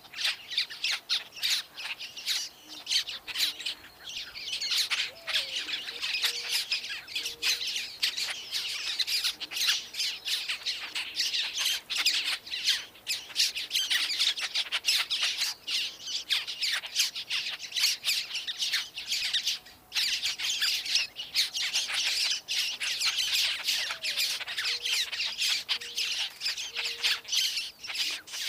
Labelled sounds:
Tricolored Blackbird (Agelaius tricolor)